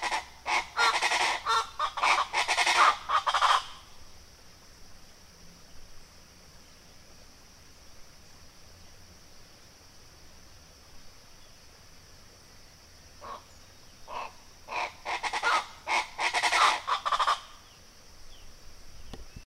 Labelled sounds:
Colombian Chachalaca (Ortalis columbiana)
- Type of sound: song